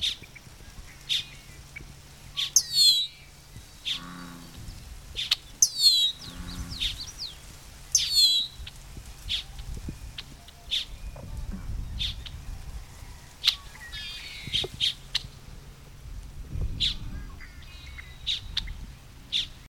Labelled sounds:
Red-winged Blackbird (Agelaius phoeniceus)